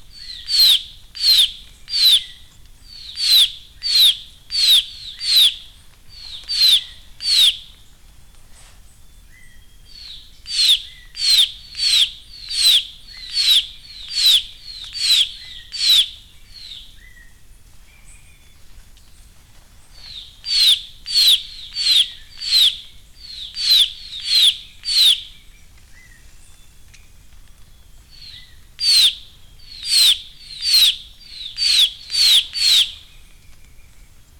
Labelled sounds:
Turquoise Jay (Cyanolyca turcosa)
- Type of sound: call